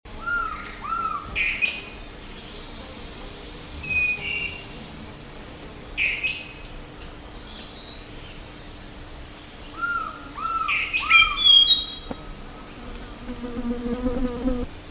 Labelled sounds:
Lawrence's Thrush (Turdus lawrencii)
- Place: PNN Chiribiquete, cunaré- Amú, Colombia
- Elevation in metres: 350
- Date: 2001-01-02